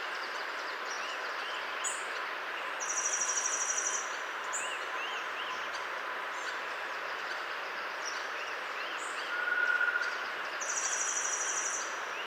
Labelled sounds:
Solitary Tinamou (Tinamus solitarius)
- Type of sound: song